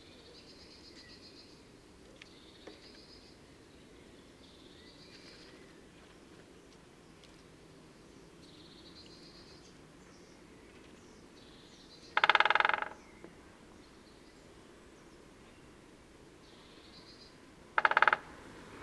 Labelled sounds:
Great Spotted Woodpecker (Dendrocopos major)
- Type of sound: drumming